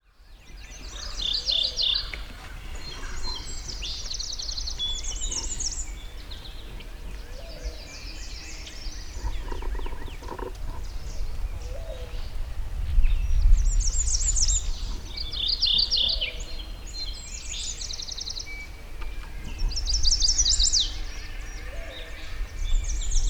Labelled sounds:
Mourning Warbler (Geothlypis philadelphia)
- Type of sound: song
- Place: Au Sable SF - Big Creek Rd, Michigan, United States
- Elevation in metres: 180
- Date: 2018-05-13 09:15